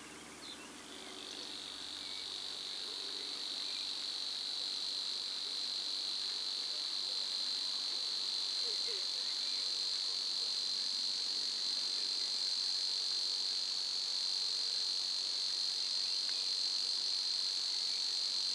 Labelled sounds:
Savi's Warbler (Locustella luscinioides)